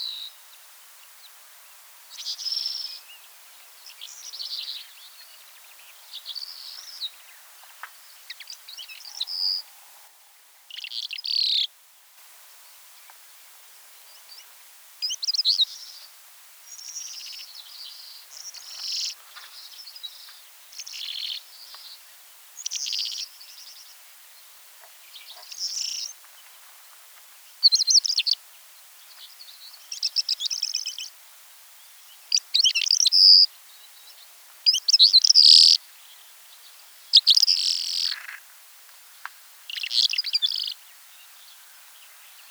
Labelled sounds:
Calandra Lark (Melanocorypha calandra)